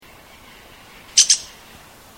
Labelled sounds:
Squirrel Cuckoo (Piaya cayana)
- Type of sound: call
- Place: Masicurí, near the Río Grande, Santa Cruz, Bolivia
- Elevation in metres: 500
- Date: 1999-08-14
- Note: Two birds in scrub at forest edge, but the call was given by one bird